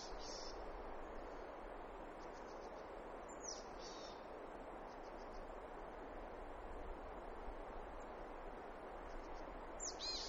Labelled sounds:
Boreal Chickadee (Poecile hudsonicus)
- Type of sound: call